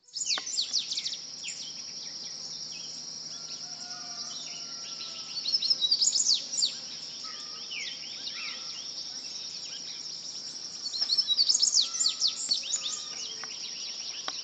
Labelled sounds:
Yellow-bellied Seedeater (Sporophila nigricollis)
- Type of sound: call, song
- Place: Silvania. Cundinamarca, Colombia
- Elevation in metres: 1500
- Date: 2015-12-20 08:00